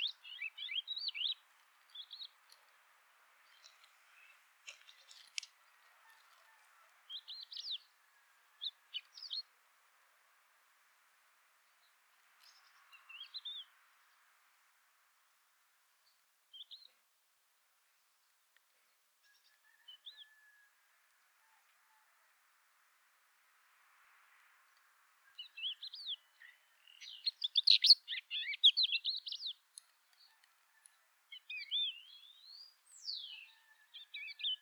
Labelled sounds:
Crested Lark (Galerida cristata)
- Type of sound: song